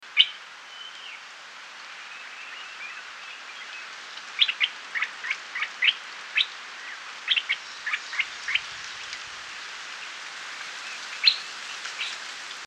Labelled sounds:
Yellow-throated Bulbul (Pycnonotus xantholaemus)
- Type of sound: call
- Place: Nr Munnar (not exact location) Kannan Devan Hills, Idukki, Kerala, India
- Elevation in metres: 1500
- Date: 2016-02-04 12:25